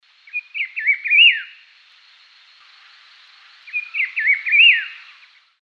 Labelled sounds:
Rufous-browed Peppershrike (Cyclarhis gujanensis)
- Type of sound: song
- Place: Argentina Acambuco, Tartagal, Salta, Argentina
- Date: 2005-01-10